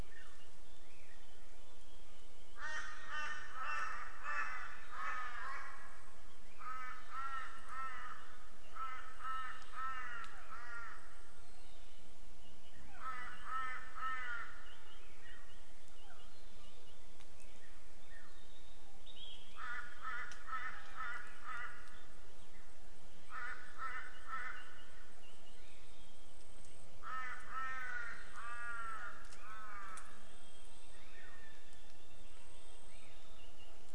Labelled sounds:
Torresian Crow (Corvus orru)
- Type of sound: call
- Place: K10, Kakadu, West Arnhem Shire, Northern Territory, Australia
- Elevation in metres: 40
- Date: 2018-05-01 06:50
- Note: At least 2 birds calling